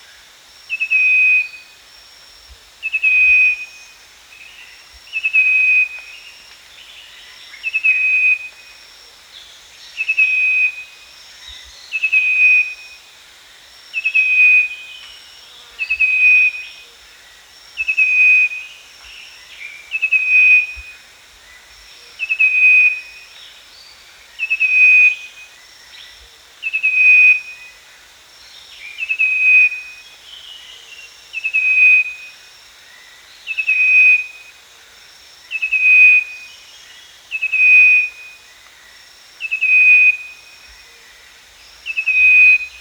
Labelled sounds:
Striped Wren-Babbler (Kenopia striata)
- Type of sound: song